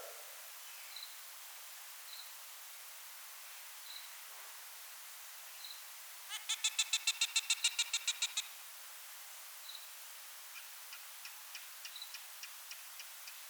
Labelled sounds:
Cooper's Hawk (Accipiter cooperii)